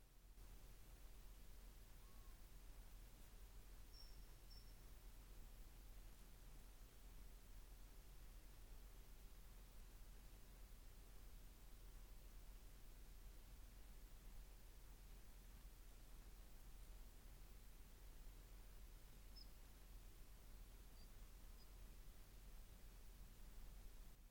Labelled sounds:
Eurasian Coot (Fulica atra)
- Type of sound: call, flight call, nocturnal flight call
- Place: Great Britain (near Kites Hardwick), Warwickshire, England, United Kingdom
- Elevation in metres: 70
- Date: 2020-05-06 02:30